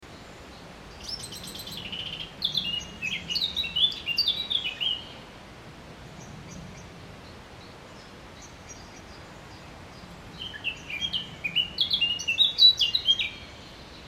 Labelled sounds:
Eurasian Blackcap (Sylvia atricapilla)
- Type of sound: song
- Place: Lütetsburg, Ostfriesland, Niedersachsen, Schloßpark Lütetsburg, Germany
- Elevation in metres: 10
- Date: 2014-06-09 18:28
- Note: immitaion of Common Blackbirds alarm call at the begining